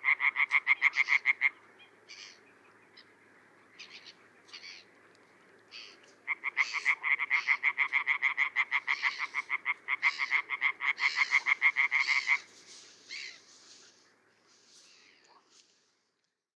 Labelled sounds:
Common Tree Frog (Hyla arborea)
- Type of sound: advertisement call